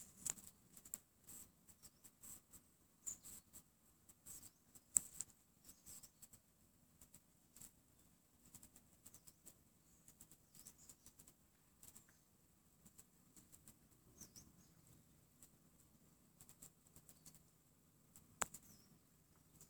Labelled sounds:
Yellow-browed Warbler (Phylloscopus inornatus)
- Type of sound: call
- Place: Givoletto, Città Metropolitana di Torino, Piemonte, Italy
- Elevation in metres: 360
- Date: 2015-10-19 10:00